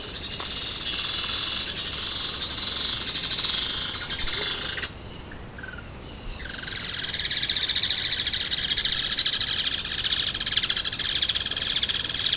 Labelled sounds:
Plain Softtail (Thripophaga fusciceps)
- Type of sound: song
- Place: Peru
- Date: 2009-07-23
- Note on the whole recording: track T2195